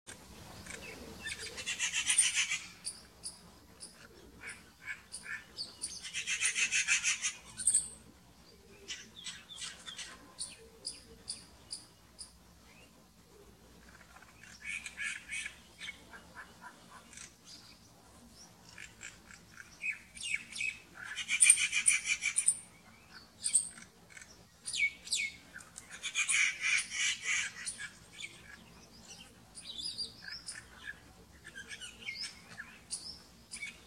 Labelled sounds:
Rufous Treepie (Dendrocitta vagabunda)
- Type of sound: call
- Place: Patan, Gujarat, India
- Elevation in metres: 90
- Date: 2018-01-20 12:00